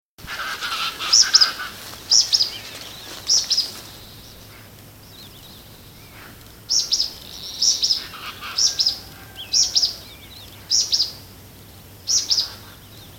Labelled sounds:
Pale-breasted Spinetail (Synallaxis albescens)
- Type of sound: song
- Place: La Banda, Santiago del Estero, Argentina
- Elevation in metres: 220
- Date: 2018-01-21 08:30
- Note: La grabacion la acorte,para evitar el sonido del encendido del grabador,el habitat Chaco seco